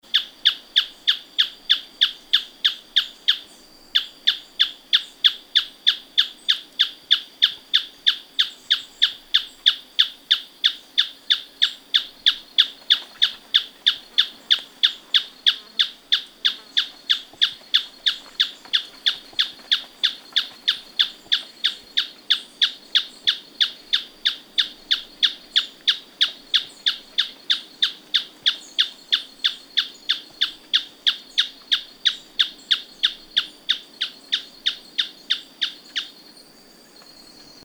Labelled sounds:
Diamantina Tapaculo (Scytalopus diamantinensis)
- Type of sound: canto
- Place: Estrada para Lençois, Mucuge-BA, Bahia, Brazil
- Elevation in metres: 1120
- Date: 2016-04-05 07:05
- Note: habitat:Mata Ciliar; recorder:Sony PCM-M10; microphone:Sennheiser ME-066; volume setting:6.; weather:Ensolarado